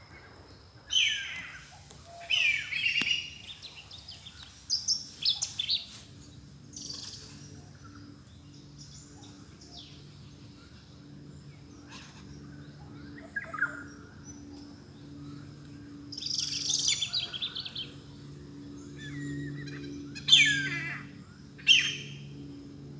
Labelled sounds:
Whistling Kite (Haliastur sphenurus)
- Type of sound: call
- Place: Lee Point, Darwin Municipality, Northern Territory, Australia
- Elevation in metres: 10
- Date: 2021-08-12 07:46